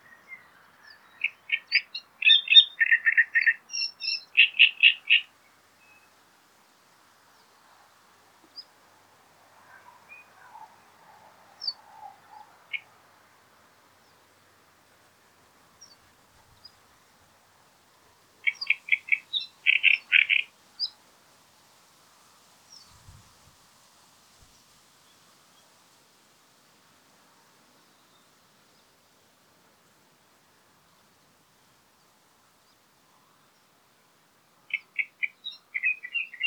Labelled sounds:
Great Reed Warbler (Acrocephalus arundinaceus)
- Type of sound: song